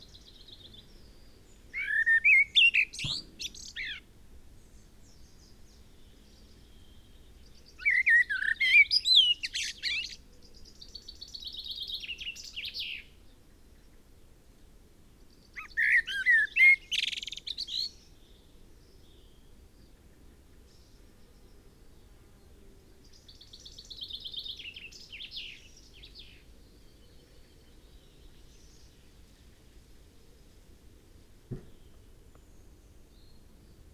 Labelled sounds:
Common Blackbird (Turdus merula)
- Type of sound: song
- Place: Ryedale District (near West Lutton), North Yorkshire, England, United Kingdom
- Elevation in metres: 100
- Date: 2015-07-06 07:46